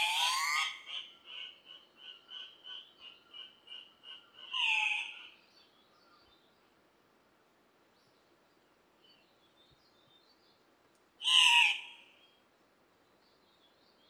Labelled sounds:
Andean Cock-of-the-rock (Rupicola peruvianus)